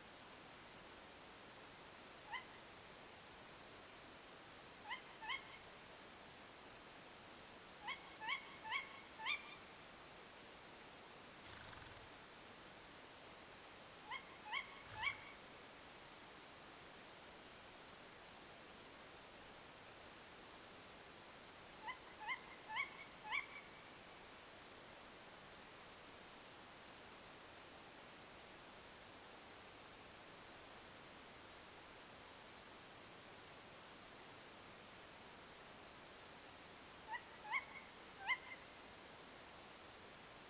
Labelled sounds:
Tawny Owl (Strix aluco)